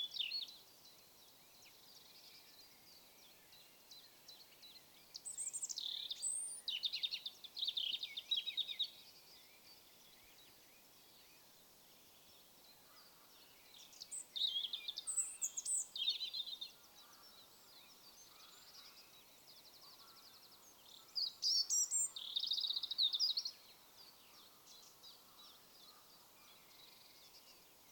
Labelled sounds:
European Robin (Erithacus rubecula)
- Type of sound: song